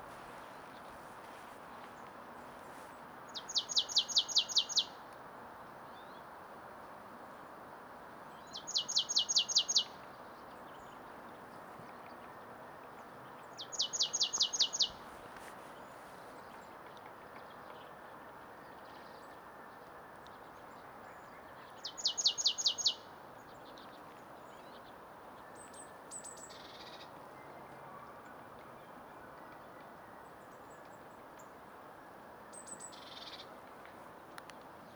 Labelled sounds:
Marsh Tit (Poecile palustris)
- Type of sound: song